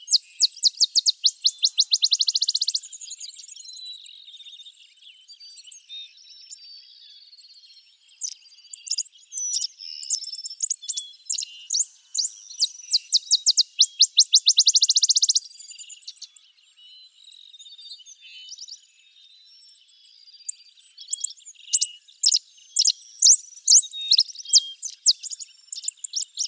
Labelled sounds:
Botteri's Sparrow (Peucaea botterii)
- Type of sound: dawn song